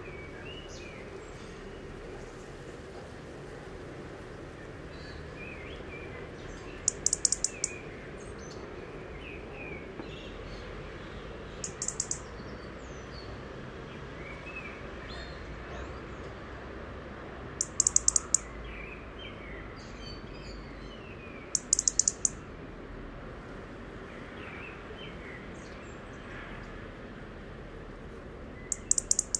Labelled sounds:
European Robin (Erithacus rubecula)
- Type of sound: call